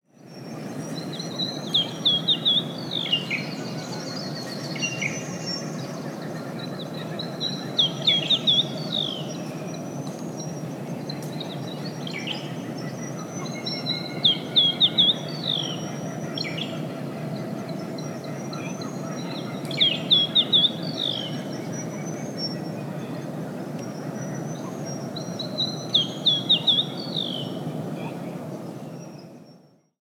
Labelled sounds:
Flame Robin (Petroica phoenicea)
- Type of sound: song
- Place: Ansons Bay, Break O'Day Council, Tasmania, Australia
- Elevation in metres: 10
- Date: 2020-11-20 07:00